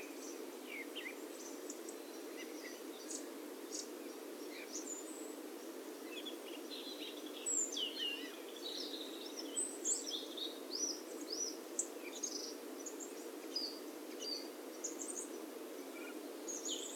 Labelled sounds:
European Robin (Erithacus rubecula)
- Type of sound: song